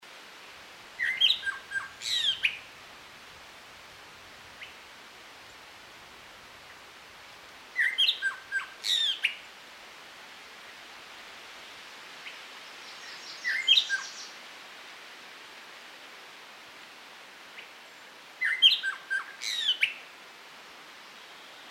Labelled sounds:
Blue Mockingbird (Melanotis caerulescens)
- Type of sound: song
- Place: Km 260 on Hwy 16 to Yecora, Sonora, Mexico
- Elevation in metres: 1700
- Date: 2011-06-11 17:15
- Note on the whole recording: Natural song, perched about 20m up in a large sycamore